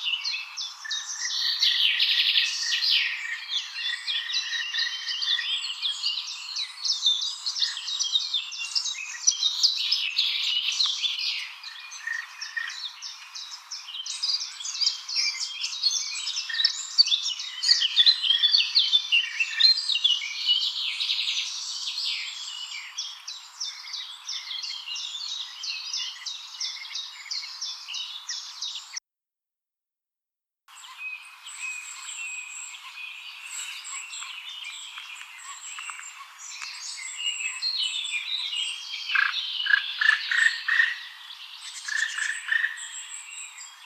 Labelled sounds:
Black Woodpecker (Dryocopus martius)
- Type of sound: flight call